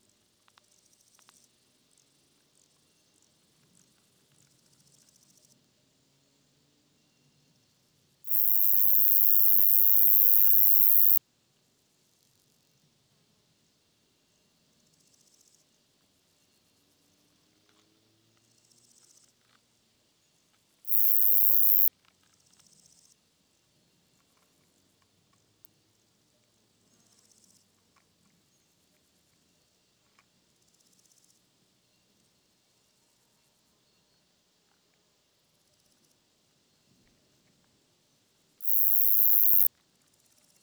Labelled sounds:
Roesel’s Bush-cricket (Roeseliana roeselii)